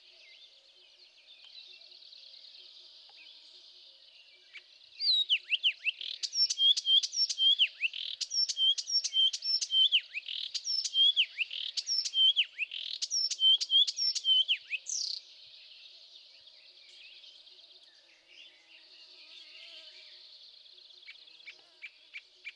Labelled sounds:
Blyth's Reed Warbler (Acrocephalus dumetorum)
- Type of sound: song